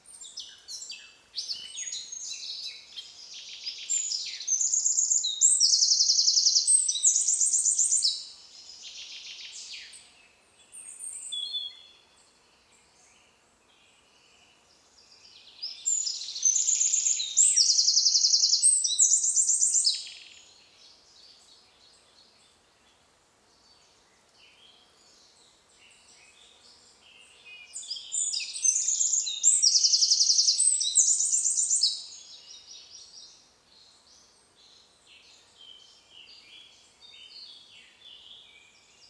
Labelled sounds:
Eurasian Wren (Troglodytes troglodytes)